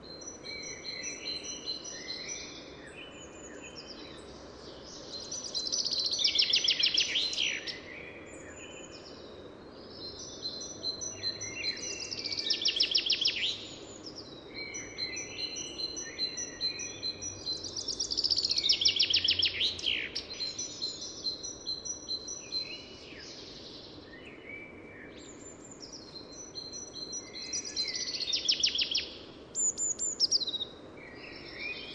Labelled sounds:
Common Chaffinch (Fringilla coelebs)
- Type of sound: song